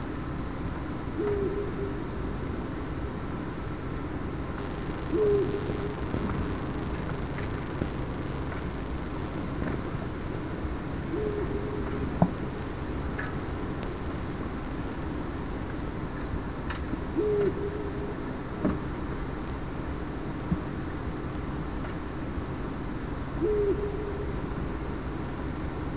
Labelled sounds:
Eurasian Eagle-Owl (Bubo bubo)
- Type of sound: song